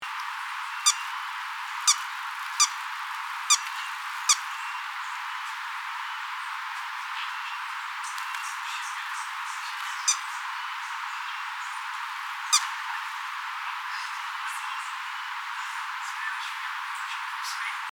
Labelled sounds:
Buff-winged Starfrontlet (Coeligena lutetiae)
- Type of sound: call
- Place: Guango Lodge, Napo, Ecuador
- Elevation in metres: 2600
- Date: 2008-01-11 16:20
- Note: call from a bird at feeders; river and road noise filtered out